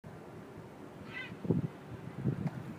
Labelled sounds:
Grey Heron (Ardea cinerea)
- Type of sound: call, flight call
- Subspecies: cinerea
- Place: Polcevera mouth - Genova, Città Metropolitana di Genova, Liguria, Italy
- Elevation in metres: 10
- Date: 2017-04-01 12:00